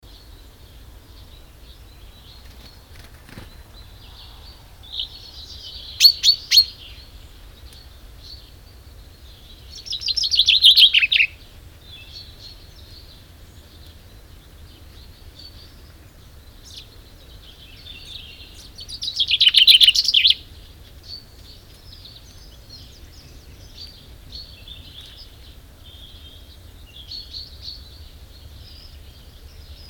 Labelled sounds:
Common Chaffinch (Fringilla coelebs)
- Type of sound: call, song
- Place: Ryedale District (near West Lutton), North Yorkshire, England, United Kingdom
- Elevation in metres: 100
- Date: 2010-02-20 07:35